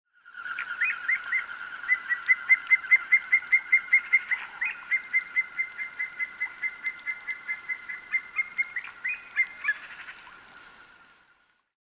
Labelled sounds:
White-tailed Eagle (Haliaeetus albicilla)
- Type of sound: song
- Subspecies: albicilla
- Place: Gmina Serock (near Serock), Powiat legionowski, Mazowieckie, Poland
- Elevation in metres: 110
- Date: 2021-01-29 12:00